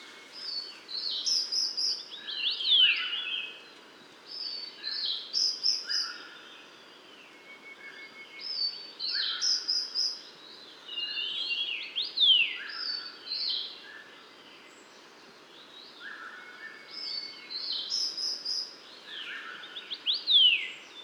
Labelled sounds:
Steere's Liocichla (Liocichla steerii)
- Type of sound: call
- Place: Nanheng, Taiwan
- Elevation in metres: 1000
- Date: 2020-06-16 06:00